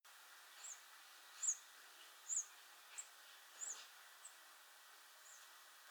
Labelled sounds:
Hawfinch (Coccothraustes coccothraustes)
- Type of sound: flight call
- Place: Arnhem, Arnhem, Gelderland, Netherlands
- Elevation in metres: 40
- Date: 2016-10-31 07:37